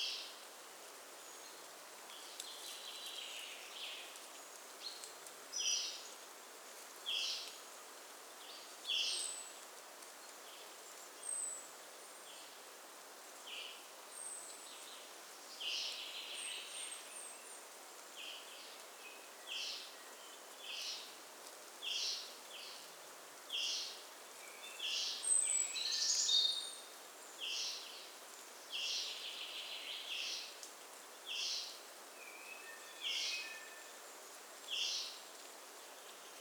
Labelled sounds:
Common Chaffinch (Fringilla coelebs)
- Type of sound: call